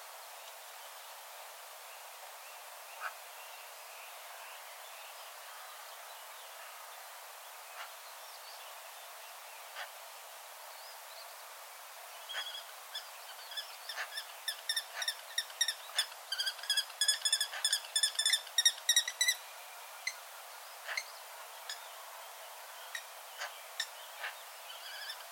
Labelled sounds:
Common Kestrel (Falco tinnunculus)